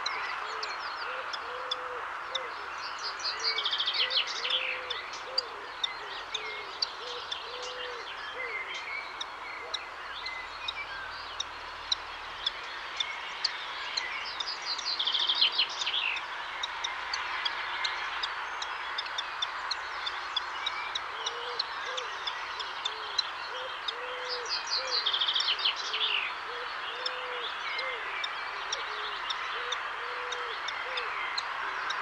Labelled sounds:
Common Chiffchaff (Phylloscopus collybita)
- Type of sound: call